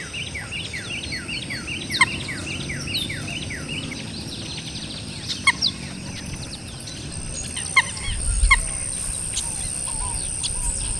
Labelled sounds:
Masked Duck (Nomonyx dominicus)
- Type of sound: alarm call
- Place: Agronomia UFGO - Rio Meia Ponte/Córrego Samambaia., Brazil
- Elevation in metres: 800
- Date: 2019-12-26 08:00
- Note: Piscicultura - Próximo ao rio meia Ponte